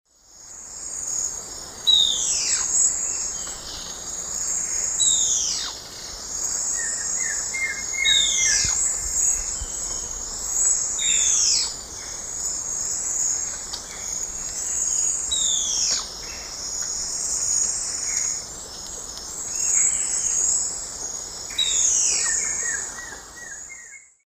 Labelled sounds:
Black-spotted Bare-eye (Phlegopsis nigromaculata)
- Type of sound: call
- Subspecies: nigromaculata
- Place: Sucumbíos: 'La Selva Jungle Lodge', n bank Río Napo, Ecuador
- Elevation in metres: 220